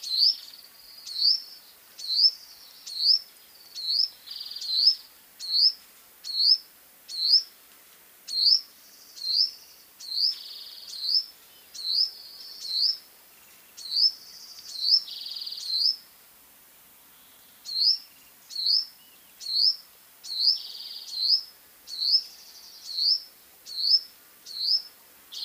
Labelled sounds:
Hutton's Vireo (Vireo huttoni)